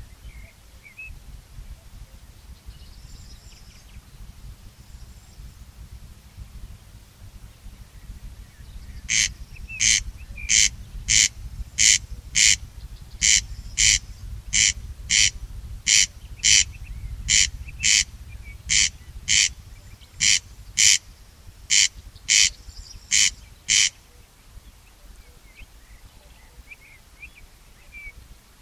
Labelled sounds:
Corn Crake (Crex crex)
- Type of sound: song